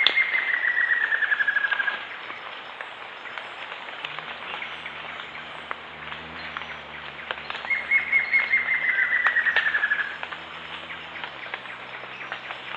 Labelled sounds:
Plain Antvireo (Dysithamnus mentalis)
- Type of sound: song